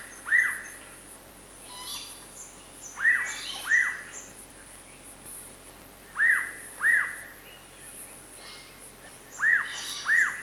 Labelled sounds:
Hooded Pitta (Pitta sordida)
- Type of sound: song